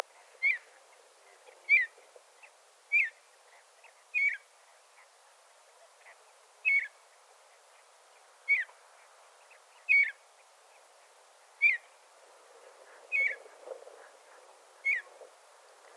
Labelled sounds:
Rufous-tailed Lark (Ammomanes phoenicura)
- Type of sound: call
- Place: Tal, Kutch, Gujarat, India
- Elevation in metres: 40
- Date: 2019-01-06 08:00